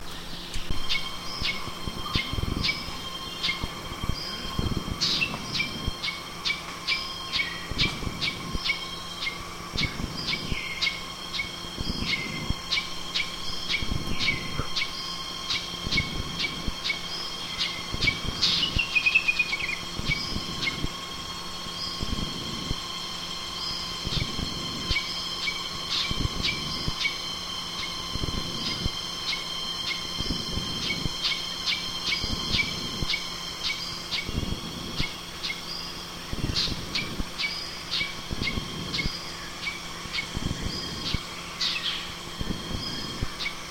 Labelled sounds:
Northern Fantail (Rhipidura rufiventris)
- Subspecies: gularis
- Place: Dabra, Southern Mamberamo basin, Papua, Indonesia
- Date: 2000-09-14 10:30